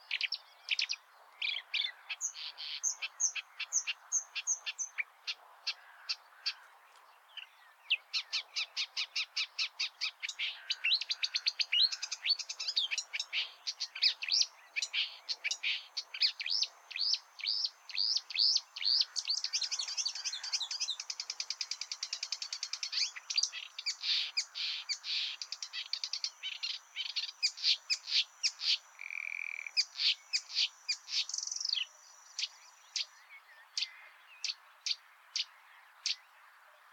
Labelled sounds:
Marsh Warbler (Acrocephalus palustris)
- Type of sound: song